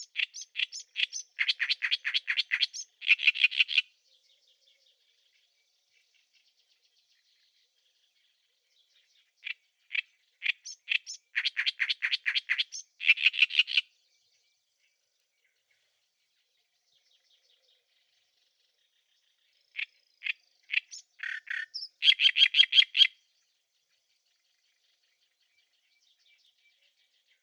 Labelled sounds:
Oriental Reed Warbler (Acrocephalus orientalis)
- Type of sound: song